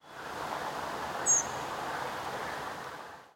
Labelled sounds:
Spotted Flycatcher (Muscicapa striata)
- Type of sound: call, flight call, nocturnal flight call
- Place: Arrondissement Halle-Vilvoorde (near Linkebeek), Vlaams-Brabant, Vlaams Gewest, Belgium
- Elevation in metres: 40
- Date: 2023-05-22 02:55